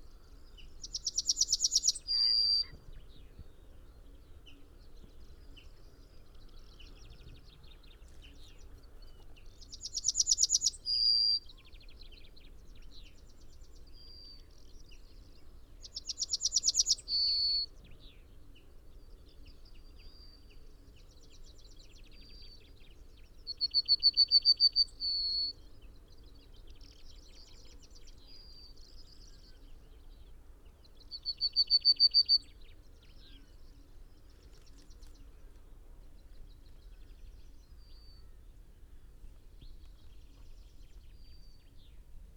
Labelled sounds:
Yellowhammer (Emberiza citrinella)
- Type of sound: song